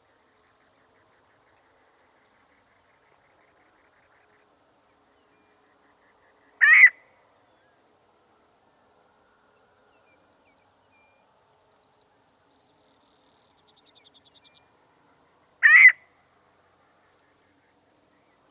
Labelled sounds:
Scaled Quail (Callipepla squamata)